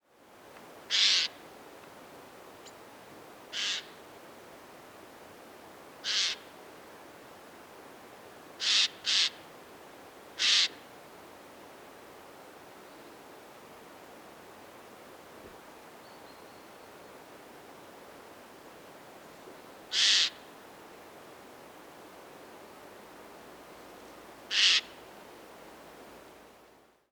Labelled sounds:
Eurasian Jay (Garrulus glandarius)
- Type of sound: call, flight call
- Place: Lahepera linnuvaatlustorn (near Kesklahe), Peipsiääre Parish, Tartu maakond, Estonia
- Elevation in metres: 30
- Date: 2023-11-05 11:00